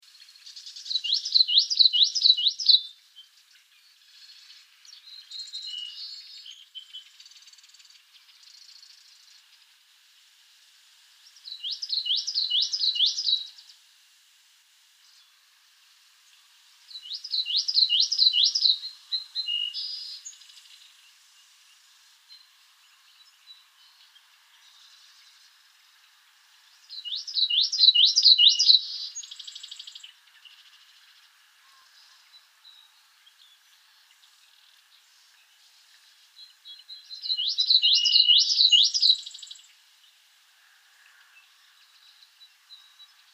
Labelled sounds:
Common Yellowthroat (Geothlypis trichas)
- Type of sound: song
- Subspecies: scirpicola
- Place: Rio Hardy at Highway 4, Baja California, Mexico
- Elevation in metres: 10
- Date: 2021-04-26 09:04